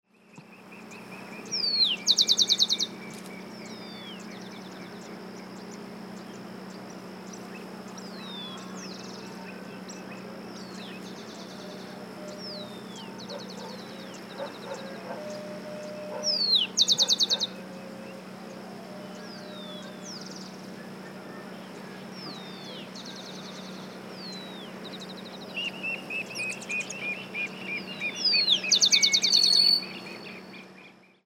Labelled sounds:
Rufous-collared Sparrow (Zonotrichia capensis)
- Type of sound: song
- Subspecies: costaricensis
- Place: Hoya de Loja - Quebrada Violetas, Ecuador
- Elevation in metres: 2200
- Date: 2016-07-05 06:30